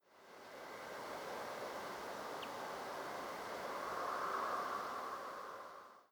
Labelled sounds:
European Greenfinch (Chloris chloris)
- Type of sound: nocturnal flight call
- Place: Tarnos, Landes, Nouvelle-Aquitaine, France
- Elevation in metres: 40
- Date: 2021-04-22 04:07